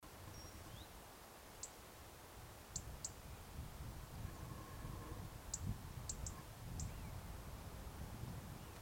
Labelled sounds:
European Robin (Erithacus rubecula)
- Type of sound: call
- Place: Chérancé, Sarthe, Pays de la Loire, France
- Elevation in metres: 100
- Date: 2020-01-02 13:30